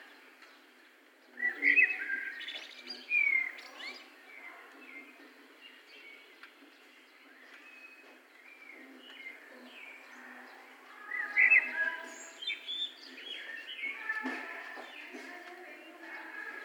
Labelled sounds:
Common Blackbird (Turdus merula)
- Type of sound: song